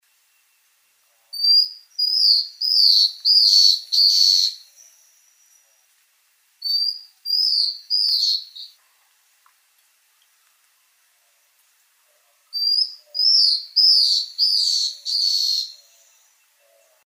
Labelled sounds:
Scaled Antbird (Drymophila squamata)
- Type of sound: song
- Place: Boa Nova wet forest, Bahia, Brazil
- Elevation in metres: 800
- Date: 2011-08-04